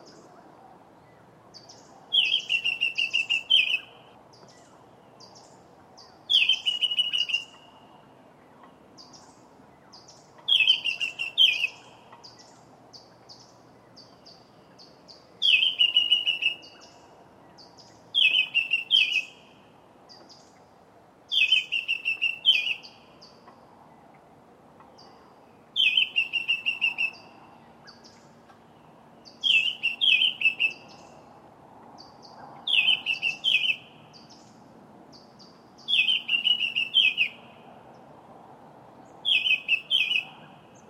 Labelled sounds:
White-browed Scrub Robin (Cercotrichas leucophrys)
- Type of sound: song